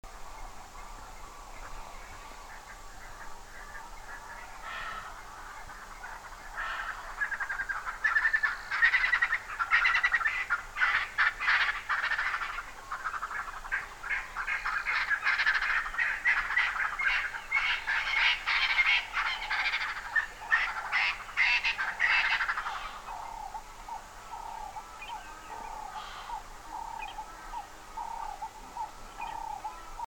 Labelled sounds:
Red-billed Spurfowl (Pternistis adspersus)
- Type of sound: song
- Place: Monte Christo, Joe's place, Namibia
- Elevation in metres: 1400
- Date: 2013-11-02 05:44
- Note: Common bird around the territory but have not seen them deliver the call. Still, very little doubt that this is RBS